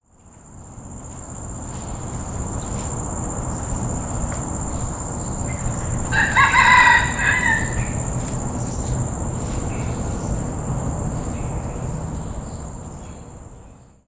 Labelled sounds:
Red Junglefowl (Gallus gallus)
- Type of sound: song
- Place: Dairy Farm Nature Park, Singapore
- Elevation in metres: 50
- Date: 2014-12-30 13:30